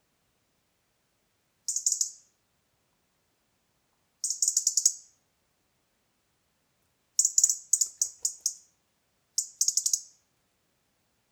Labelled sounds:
European Robin (Erithacus rubecula)
- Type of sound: call